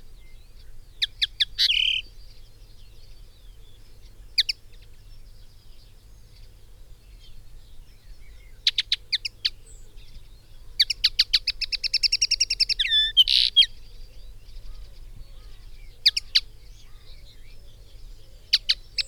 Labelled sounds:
Common Linnet (Linaria cannabina)